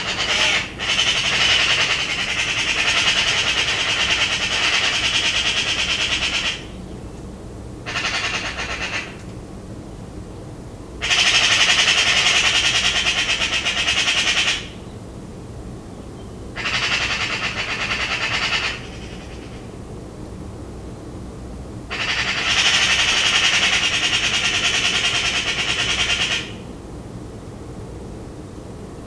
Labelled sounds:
Eurasian Magpie (Pica pica)